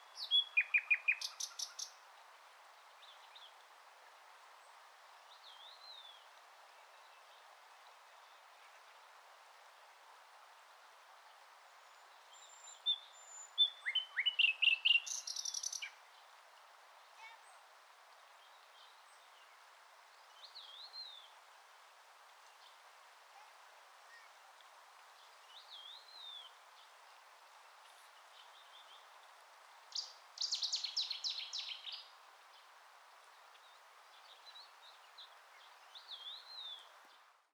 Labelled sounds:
Common Nightingale (Luscinia megarhynchos)
- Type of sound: song